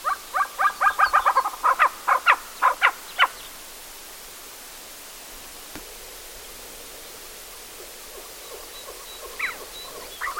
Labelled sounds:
Tibetan Snowcock (Tetraogallus tibetanus)
- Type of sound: song